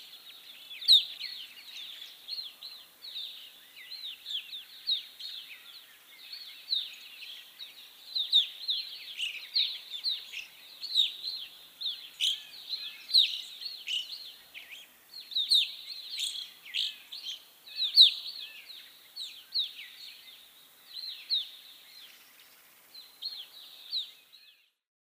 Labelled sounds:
Evening Grosbeak (Hesperiphona vespertina)
- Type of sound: call